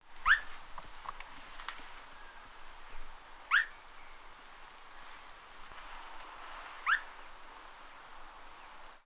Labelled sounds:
Blackish Tapaculo (Scytalopus latrans)
- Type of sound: call
- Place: Zuro loma, Nono, Quito, Pichincha, Ecuador
- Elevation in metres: 3100
- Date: 2023-11-11 12:16